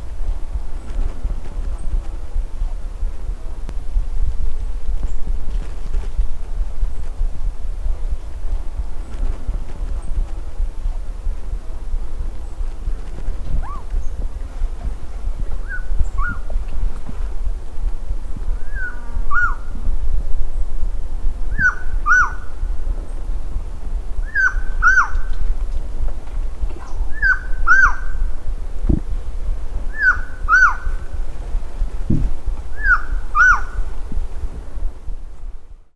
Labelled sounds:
Crested Quetzal (Pharomachrus antisianus)
- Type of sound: Song